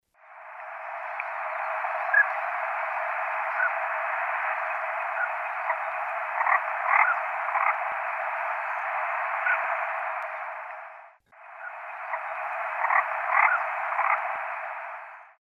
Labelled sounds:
Yellow-billed Pintail (Anas georgica)
- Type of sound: flight calls
- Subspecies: spinicauda
- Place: Napo: Laguna Papallacta, Ecuador
- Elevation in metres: 3350
- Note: Moore et al. 2013: Bird Sounds of Ecuador DVD Single bird. Last part looped once